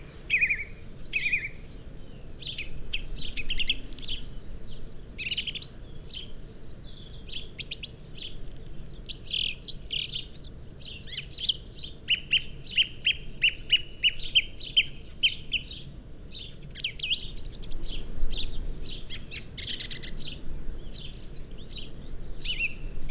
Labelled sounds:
Song Thrush (Turdus philomelos)
- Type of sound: song